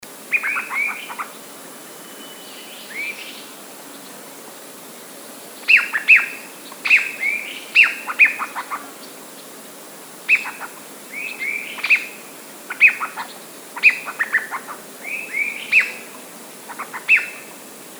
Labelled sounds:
Masked Laughingthrush (Pterorhinus perspicillatus)
- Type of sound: call
- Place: near Dongzhai Nature Reserve, Henan Province, China
- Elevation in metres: 120
- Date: 2014-06-17 09:12